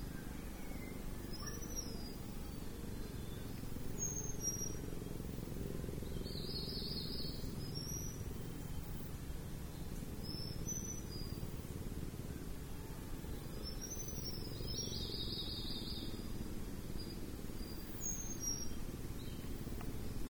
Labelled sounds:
Lompobattang Flycatcher (Ficedula bonthaina)
- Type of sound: song